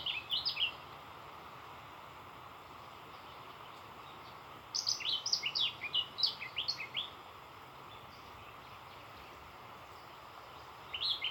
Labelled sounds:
Lemon-bellied Flyrobin (Microeca flavigaster)
- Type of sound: dawn song